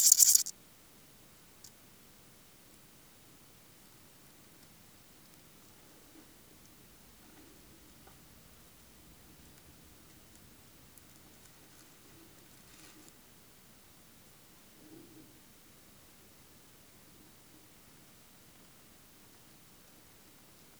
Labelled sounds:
Chorthippus apricarius
- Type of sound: calling song